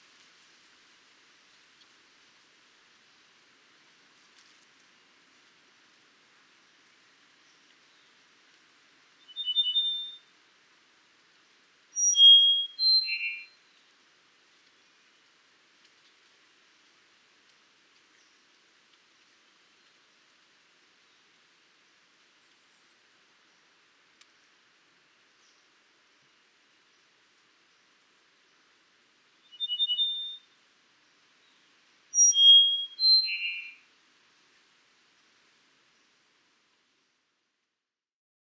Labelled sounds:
Black-faced Solitaire (Myadestes melanops)
- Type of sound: song